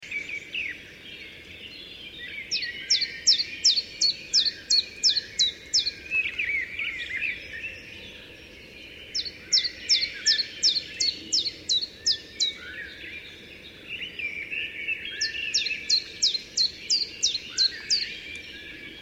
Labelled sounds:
Common Chiffchaff (Phylloscopus collybita)
- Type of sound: drumming
- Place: Vaux-en-Bugey, Ain, Auvergne-Rhône-Alpes, France
- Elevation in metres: 600
- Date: 2018-04-12 08:00